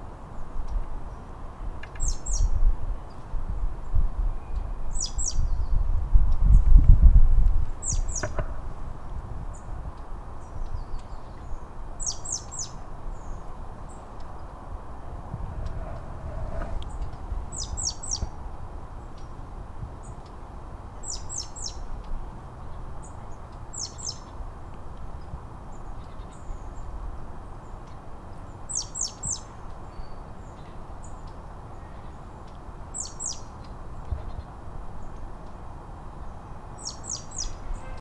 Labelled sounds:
Great Tit (Parus major)
- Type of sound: call